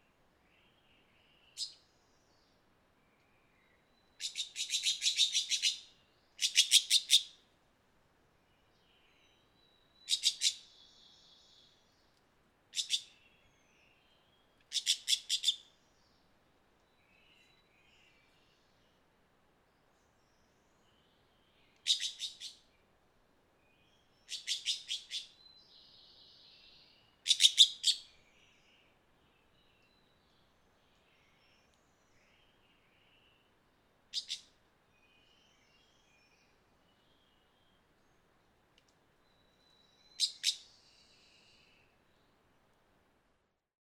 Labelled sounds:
Yellow-billed Blue Magpie (Urocissa flavirostris)
- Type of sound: call